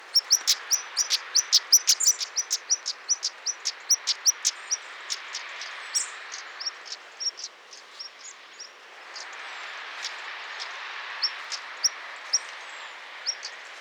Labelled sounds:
European Stonechat (Saxicola rubicola)
- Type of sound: flight call
- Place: Île-de-Sein, Finistère, Bretagne, France
- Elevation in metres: 0
- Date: 2022-10-11 08:30